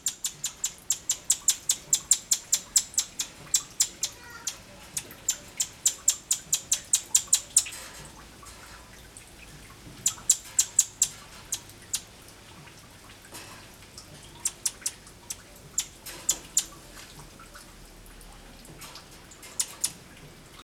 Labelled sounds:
Stripe-headed Sparrow (Peucaea ruficauda)
- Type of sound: call
- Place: Choluteca, Choluteca, Honduras
- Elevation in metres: 40
- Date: 2013-03-18 08:00